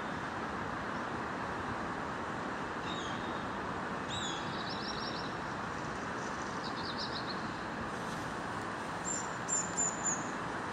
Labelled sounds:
Black Redstart (Phoenicurus ochruros)
- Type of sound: song